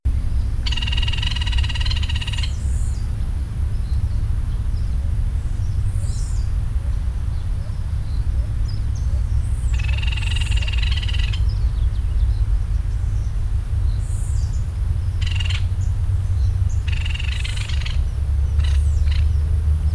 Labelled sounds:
Red-crowned Woodpecker (Melanerpes rubricapillus)
- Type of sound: song
- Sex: male
- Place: Near Chepo, Panama
- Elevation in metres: 10
- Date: 2017-06-12 12:19
- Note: Recording was normalized to -6 dB